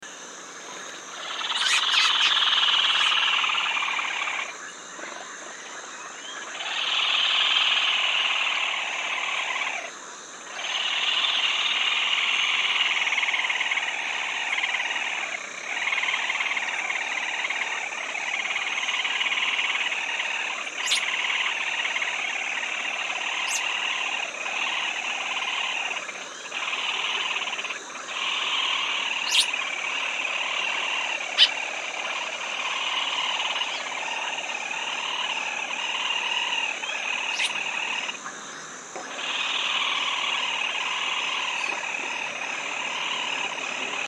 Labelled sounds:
White-throated Crake (Laterallus albigularis)
- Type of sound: song
- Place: Esquinas lodge, Piedras Blancas NP, Puntarenas, Costa Rica
- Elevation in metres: 260
- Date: 2016-12-12 15:04